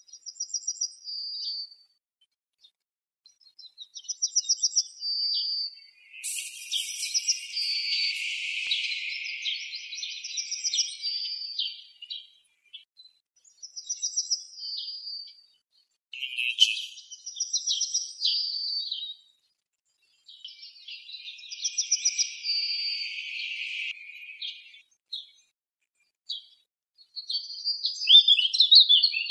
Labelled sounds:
Yellowhammer (Emberiza citrinella)
- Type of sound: song